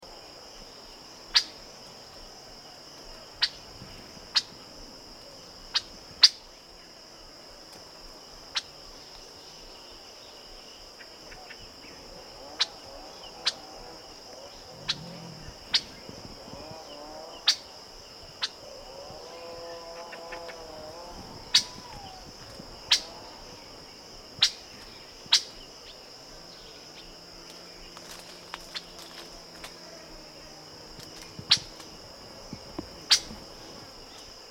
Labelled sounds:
Spectacled Weaver (Ploceus ocularis)
- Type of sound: call
- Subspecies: crocatus
- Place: Gwassi Hills (western foothills), Nyanza, Kenya
- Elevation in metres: 1100
- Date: 2016-10-29 09:30